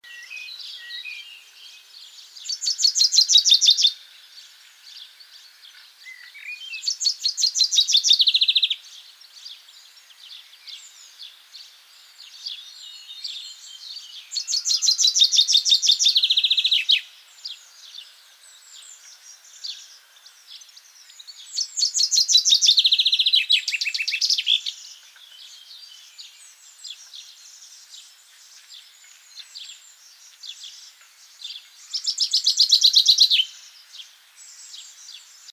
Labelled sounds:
Common Chaffinch (Fringilla coelebs)
- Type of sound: song
- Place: D, B, Spandau, Wröhmännerpark, Germany
- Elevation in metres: 30
- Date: 2020-04-17 07:35